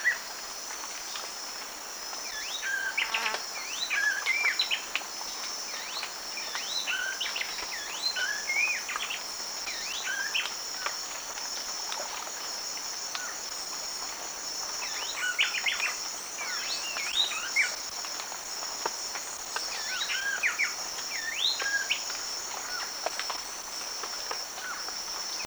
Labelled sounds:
Coraya Wren (Pheugopedius coraya)